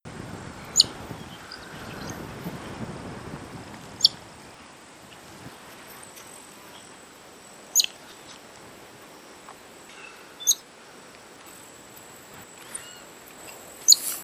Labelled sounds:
Plumbeous Rail (Pardirallus sanguinolentus)
- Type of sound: alarm call
- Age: adult
- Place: Mostardas, Rio Grande do Sul, Brazil
- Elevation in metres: 10
- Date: 2021-11-09 17:21